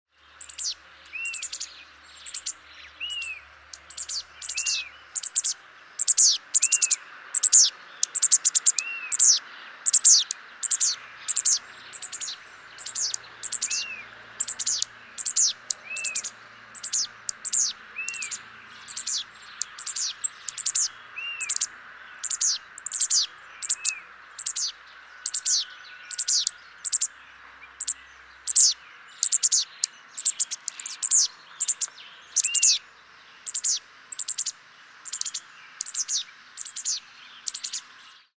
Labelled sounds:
Grassland Yellow Finch (Sicalis luteola)
- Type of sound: call
- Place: Vilches area, VII Región, Chile
- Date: 2018-12-01 12:00